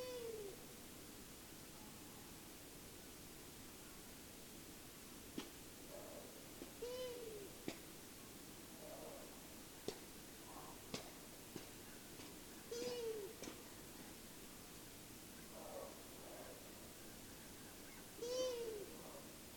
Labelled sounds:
Long-eared Owl (Asio otus)